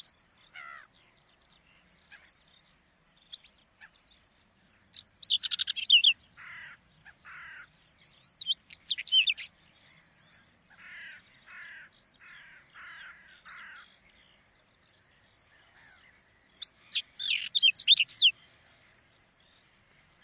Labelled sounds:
Whinchat (Saxicola rubetra)
- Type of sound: imitation, song
- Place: Hjälstaviken, Uppland, Sweden
- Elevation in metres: 0
- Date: 2015-05-07 07:00
- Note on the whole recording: Mimicking Common Chaffinch 12:46.781, Mew Gull 02:10.015, Common Tern 16:18.280, Common Linnet 04:58.500, Green sandpiper 13:26.716, Black woodpecker 16:01.156, Common Reed Bunting 11:26.509, Common Whitethroat? 16:49.442